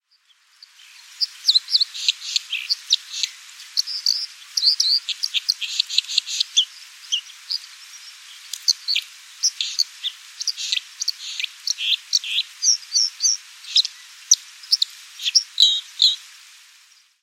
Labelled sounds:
White-throated Dipper (Cinclus cinclus)
- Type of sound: song
- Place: Høylandet, Nord-Trøndelag, Norway
- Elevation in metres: 20
- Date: 2018-03-26 15:00